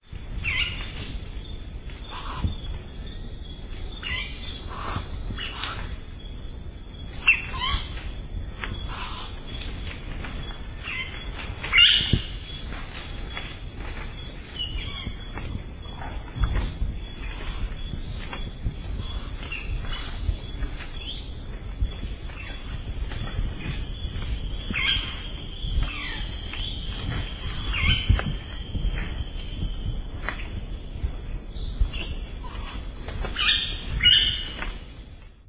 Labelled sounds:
Checker-throated Woodpecker (Chrysophlegma mentale)
- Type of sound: call
- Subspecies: humii
- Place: Johor, Panti Forest Reserve, Bunker Trail, Malaysia
- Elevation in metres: 30
- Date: 2012-08-12 10:00